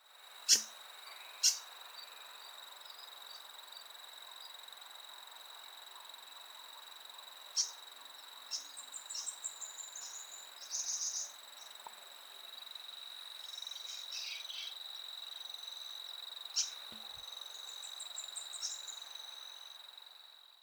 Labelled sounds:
White-throated Fantail (Rhipidura albicollis)
- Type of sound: call
- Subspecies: cinerascens
- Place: Tad Fane, Paksong KM38, Champasak, Laos
- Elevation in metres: 950
- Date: 2022-02-01 07:00
- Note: A few calls in flight, moving through overgrown coffee plantation